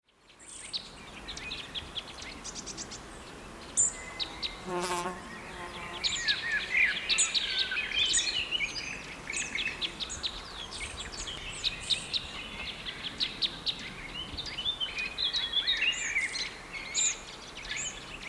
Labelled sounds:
Red Crossbill (Loxia curvirostra)
- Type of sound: call
- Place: Naturpark Stromberg-Heuchelberg, Baden-Württemberg, Germany
- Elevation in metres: 400
- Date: 2015-06-26
- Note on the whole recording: Cut 6 of 6. About 20 or more Crossbills foraging in Fir trees. Take off for short flights to another tree close by, or return to same tree. Early evening. I cut out long periods of silent Crossbills and dropping cones, and lots of handling noise; so I finally ended up with six cuts